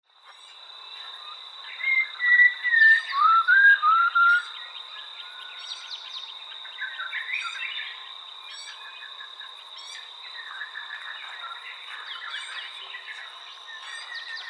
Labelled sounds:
Blue-shouldered Robin-Chat (Cossypha cyanocampter)
- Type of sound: song
- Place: Buhoma, Bwindi Impenetrable Forest, Uganda
- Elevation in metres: 1500
- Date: 2015-03-01 07:15
- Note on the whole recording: Moving through dense undergrowth. Habitat: garden, secondary evergreen forest